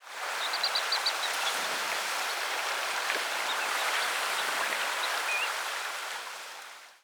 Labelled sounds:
Little Stint (Calidris minuta)
- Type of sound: flight call
- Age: juvenile
- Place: Kallvik, Helsinki, Uusimaa, Finland
- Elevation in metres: 0
- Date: 2021-08-26 11:20
- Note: Rising to flight from beach. A migrating bird. Windy conditions